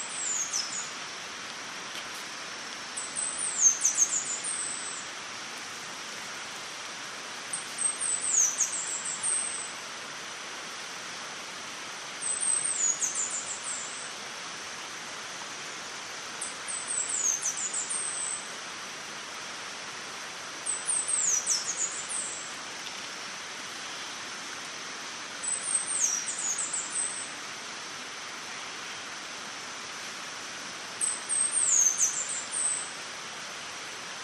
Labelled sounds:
Orange-billed Sparrow (Arremon aurantiirostris)
- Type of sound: song